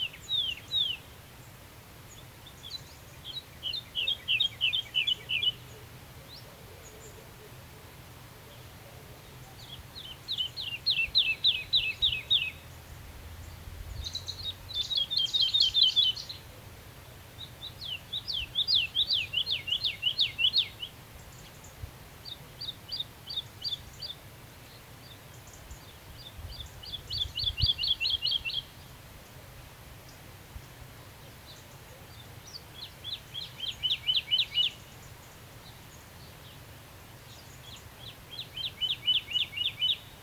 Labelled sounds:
Woodlark (Lullula arborea)
- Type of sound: song